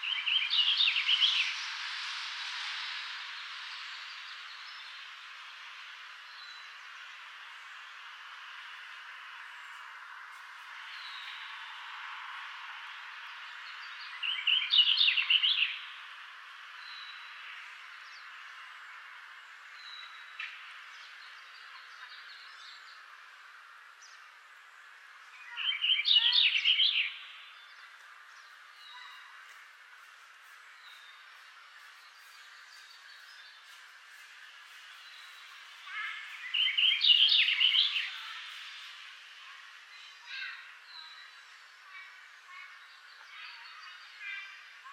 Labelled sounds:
Purple Finch (Haemorhous purpureus)
- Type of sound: song